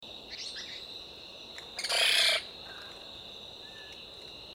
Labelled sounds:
African Broadbill (Smithornis capensis)
- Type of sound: song
- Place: Rivendell Farm, Copperbelt Province, Zambia
- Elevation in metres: 1300
- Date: 2023-02-23